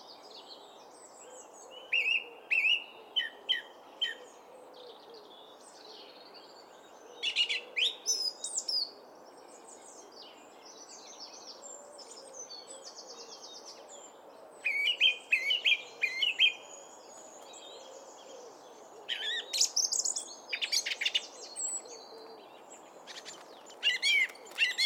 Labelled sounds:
Song Thrush (Turdus philomelos)
- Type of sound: song